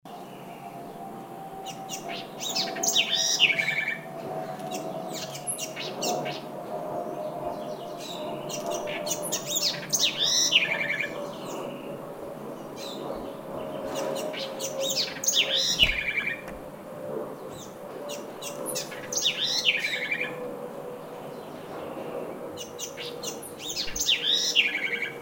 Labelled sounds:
House Wren (Troglodytes aedon)
- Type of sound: call, song
- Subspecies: musculus
- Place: Interlagos, São Paulo, Brazil
- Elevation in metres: 800
- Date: 2010-09-02 11:00